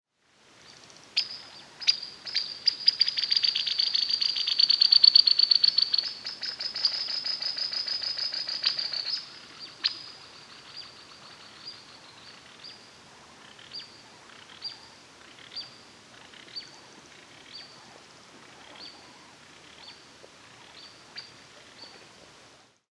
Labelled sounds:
Black-fronted Dotterel (Elseyornis melanops)
- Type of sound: call
- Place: Mount Wood Homestead area, Sturt NP, New South Wales, Australia
- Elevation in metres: 130
- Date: 2020-08-27 02:00